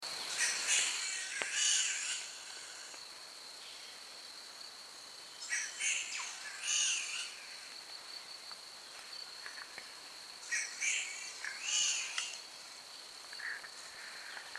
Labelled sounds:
Spotted Catbird (Ailuroedus maculosus)
- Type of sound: song
- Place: Mt. Spec, Townsville City, Queensland, Australia
- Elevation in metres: 650
- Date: 1998-12-07 09:00